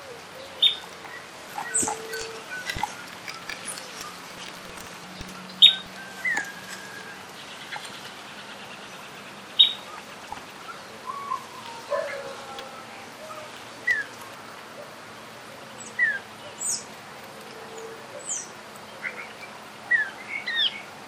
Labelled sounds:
Small-billed Elaenia (Elaenia parvirostris)
- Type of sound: song
- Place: Setor Samambaia, mata seca, perto da UFG-Agronomia, Goiânia-Goiás, Brazil
- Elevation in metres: 750
- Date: 2019-05-21 7:30